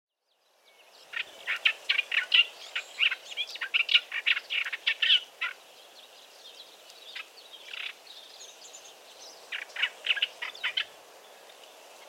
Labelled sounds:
Olive-tree Warbler (Hippolais olivetorum)
- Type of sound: song
- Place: Near Platkop, Masilonyana (near Brandfort), Lejweleputswa District Municipality, Free State, South Africa
- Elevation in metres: 1400
- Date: 2008-12-23 09:30